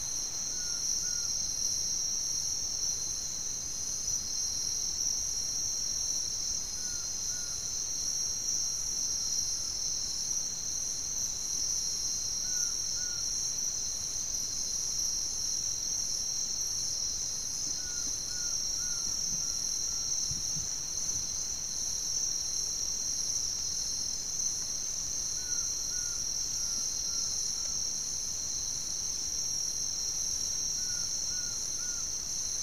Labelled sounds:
East Brazilian Pygmy Owl (Glaucidium minutissimum)
- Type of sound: song
- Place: Fazenda São Miguel, Itajá, Goiás, Brazil
- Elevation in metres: 550
- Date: 2024-01-20 5:26
- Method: in the hand